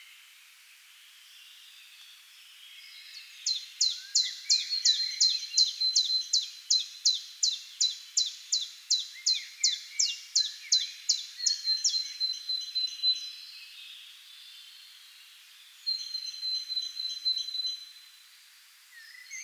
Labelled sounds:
Common Chiffchaff (Phylloscopus collybita)
- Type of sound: song
- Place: Oud-Heverlee, Vlaams-Brabant, Vlaanderen, Belgium
- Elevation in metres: 10
- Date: 2020-05-03 09:00